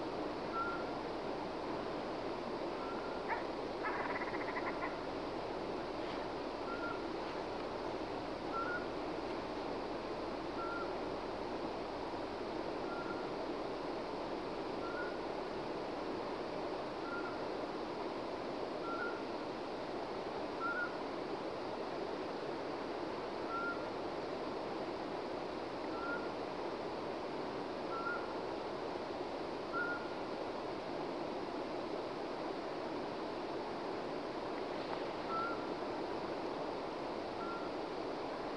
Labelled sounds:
Eurasian Pygmy Owl (Glaucidium passerinum)
- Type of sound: song